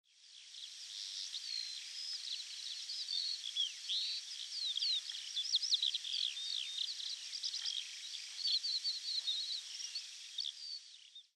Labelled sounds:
Eurasian Skylark (Alauda arvensis)
- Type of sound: song
- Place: Jausiers, Alpes-Maritimes, Provence-Alpes-Côte d'Azur, France
- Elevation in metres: 2700
- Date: 2013-06-26 15:30